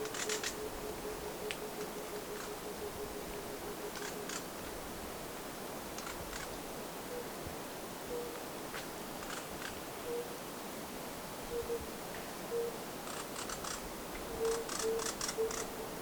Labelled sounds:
Rubeho Akalat (Sheppardia aurantiithorax)
- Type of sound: call